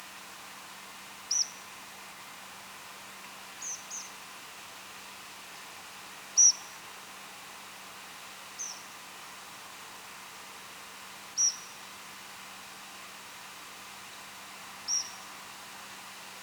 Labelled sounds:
Tree Pipit (Anthus trivialis)
- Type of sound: nocturnal flight call
- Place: Skanörs södra stadspark, Vellinge Municipality, Skåne län, Sweden
- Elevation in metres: 0
- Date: 2020-09-22 23:41